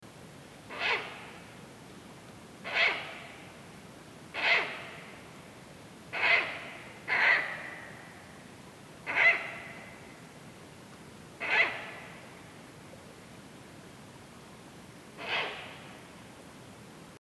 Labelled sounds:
Ural Owl (Strix uralensis)
- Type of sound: call
- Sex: female
- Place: Pipirig, Comuna Vânători - Neamț, Județul Neamț, Romania
- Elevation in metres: 850
- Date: 2018-04-23 03:00
- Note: Recorded at 3am in mixed forest